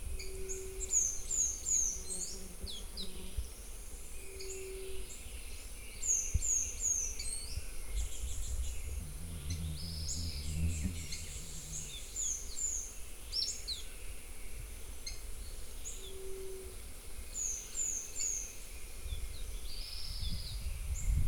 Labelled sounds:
Grey Elaenia (Myiopagis caniceps)
- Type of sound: song